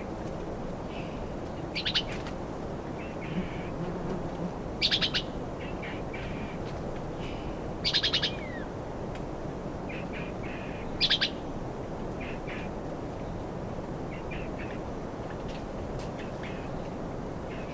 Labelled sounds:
Western Fire-eye (Pyriglena maura)